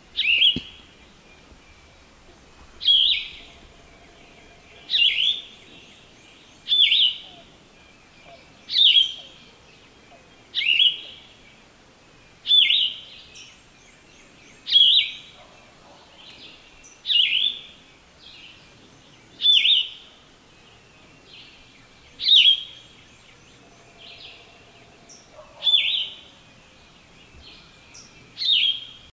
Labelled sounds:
Yellow-throated Vireo (Vireo flavifrons)
- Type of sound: song